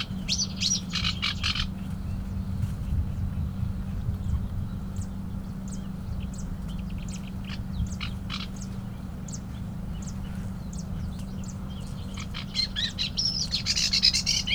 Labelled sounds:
Sedge Warbler (Acrocephalus schoenobaenus)
- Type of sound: song